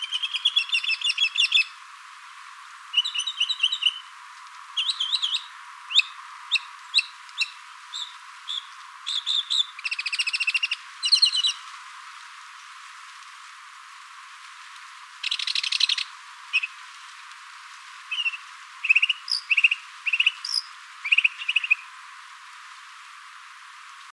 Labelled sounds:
Northern Mockingbird (Mimus polyglottos)
- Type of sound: Song